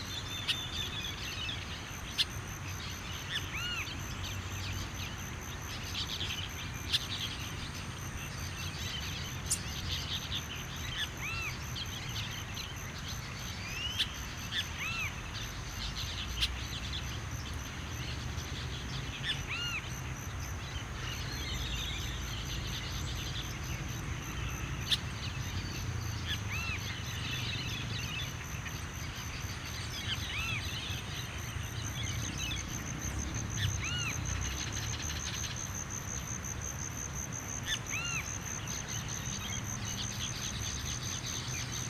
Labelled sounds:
Scarlet-rumped Tanager (Ramphocelus passerinii)
- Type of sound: call